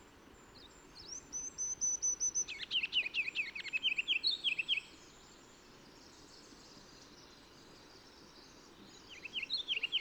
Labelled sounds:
Ruby-crowned Kinglet (Corthylio calendula)
- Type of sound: song